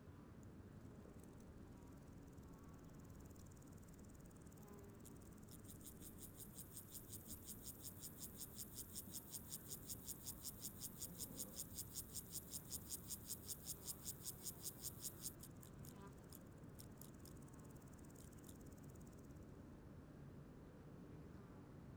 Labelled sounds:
Gomphocerus sibiricus
- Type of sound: calling song
- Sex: male
- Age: adult
- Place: Dolomiti, Passo Gardena, Italy
- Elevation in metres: 2100
- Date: 1998-07-19
- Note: 20°C